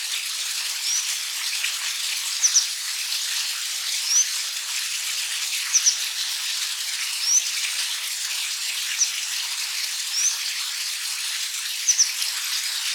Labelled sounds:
Grey Wagtail (Motacilla cinerea)